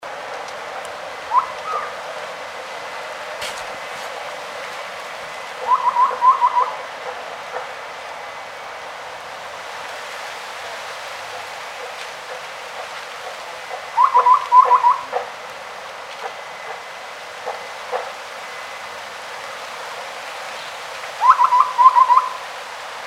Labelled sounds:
Taiwan Scimitar Babbler (Pomatorhinus musicus)
- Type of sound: song
- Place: Shenkeng, Taipei County, Taiwan
- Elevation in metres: 50
- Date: 2008-05-13 16:23
- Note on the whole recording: N25°0’45.14 E121°36’33.07 somebody considered this subspecies as independent Taiwan Scimitar Babbler P. musicus